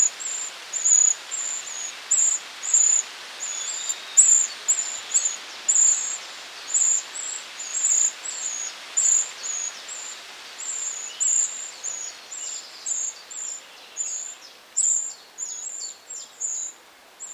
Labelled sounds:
Short-toed Treecreeper (Certhia brachydactyla)
- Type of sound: begging call